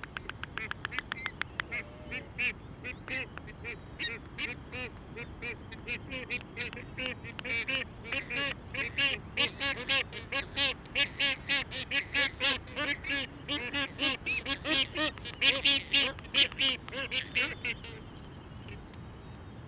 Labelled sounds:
Black-footed Albatross (Phoebastria nigripes)
- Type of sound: call